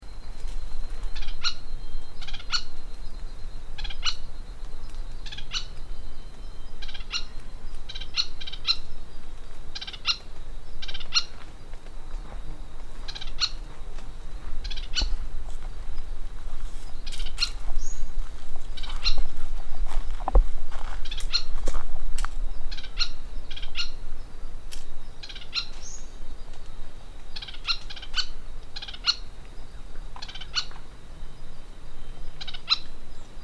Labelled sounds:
Rufous-capped Spinetail (Synallaxis ruficapilla)
- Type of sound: song
- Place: Sao Bernardo, lower Pico da Caledônia, Nova Friburgo, RJ, Brazil
- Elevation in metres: 1500
- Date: 2014-08-21 15:15
- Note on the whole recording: Song from bird responding to playback, perched amid mix of roadside trees and shrubs